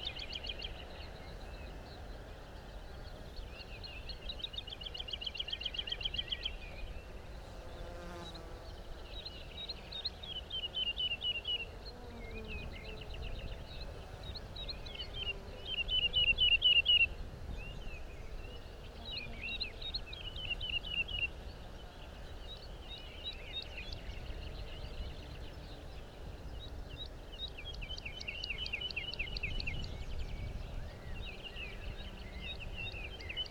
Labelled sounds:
Woodlark (Lullula arborea)
- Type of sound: song